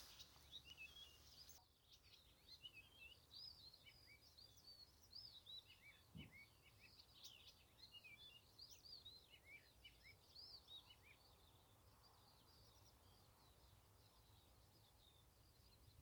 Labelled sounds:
Icterine Warbler (Hippolais icterina)
- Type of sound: song